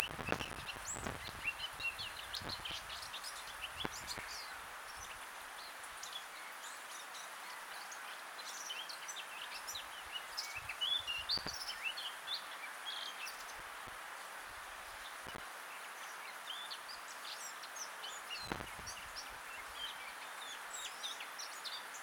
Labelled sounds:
Eurasian Blackcap (Sylvia atricapilla)
- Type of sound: Plastic song, song
- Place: Parc del Laberint d'Horta, Barcelona, Catalunya, Spain
- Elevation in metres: 160
- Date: 2017-03-03 16:00
- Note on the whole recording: Recording filtered to remove background noise. Recording done in a suburban city park. Same bird as XC357614